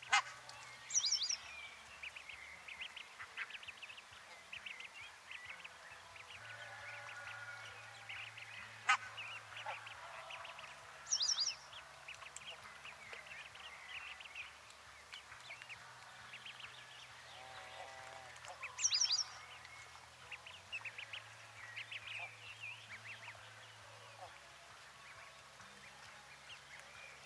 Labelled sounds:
Barnacle Goose (Branta leucopsis)